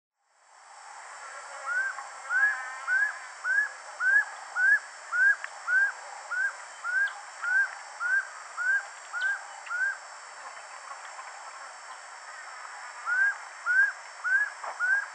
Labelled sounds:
Common Scimitarbill (Rhinopomastus cyanomelas)
- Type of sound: song
- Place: Omaruru area east, Namibia
- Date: 2016-11-11 11:00